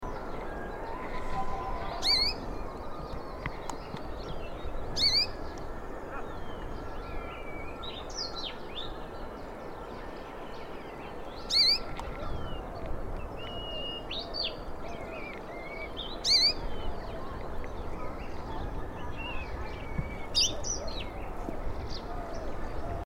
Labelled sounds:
Pink-browed Rosefinch (Carpodacus rodochroa)
- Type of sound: call
- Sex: male
- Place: Mandal, Chamoli, Uttarakhand, India
- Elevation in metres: 1500
- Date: 2015-03-28 07:00